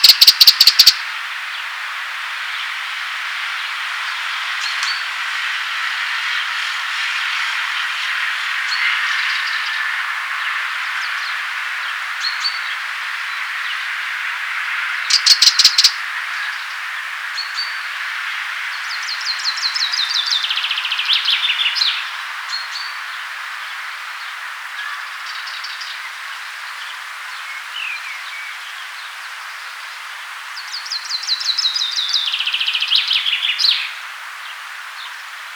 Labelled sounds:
Sardinian Warbler (Curruca melanocephala)